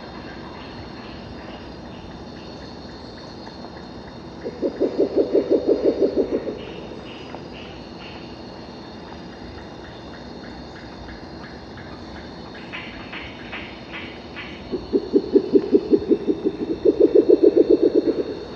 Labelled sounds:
Spectacled Owl (Pulsatrix perspicillata)
- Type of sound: song